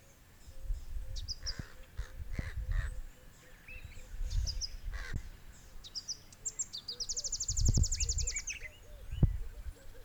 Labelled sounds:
Variable Sunbird (Cinnyris venustus)